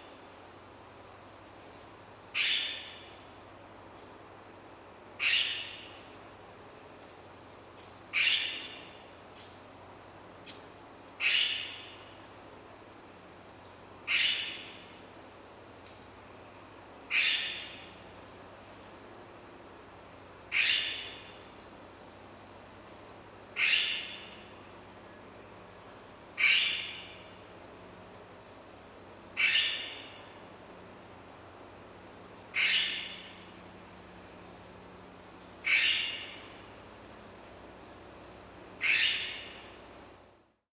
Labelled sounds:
Palawan Peacock-Pheasant (Polyplectron napoleonis)
- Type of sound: call